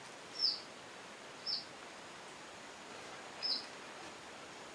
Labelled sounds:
Grey Elaenia (Myiopagis caniceps)
- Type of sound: call
- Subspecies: caniceps
- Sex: male
- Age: adult
- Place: Cristianópolis, Fazenda Marco Polo - Goiás, Brazil
- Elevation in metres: 800
- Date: 2022-07-08 16:44